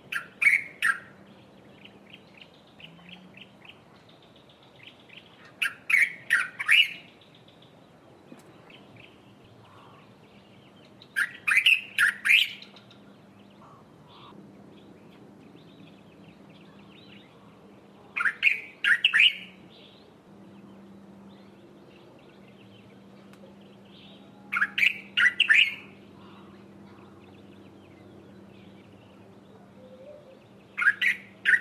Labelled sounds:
Dark-capped Bulbul (Pycnonotus tricolor)
- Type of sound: song